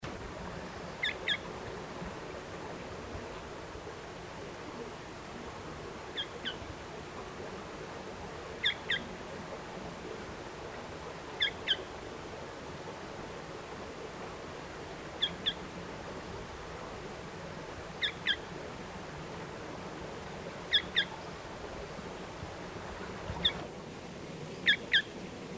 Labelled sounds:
Zimmer's Tapaculo (Scytalopus zimmeri)
- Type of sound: call
- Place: Salta: Finca El Candado, Argentina
- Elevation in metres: 2880
- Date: 2009-03-27 16:50